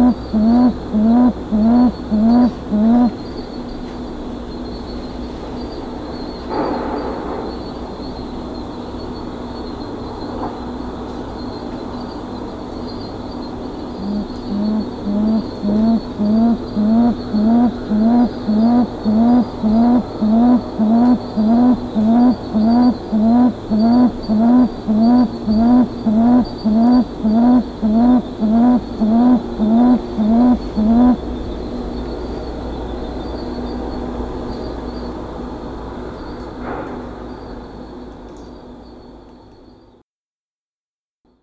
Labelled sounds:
Tawny Frogmouth (Podargus strigoides)
- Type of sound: call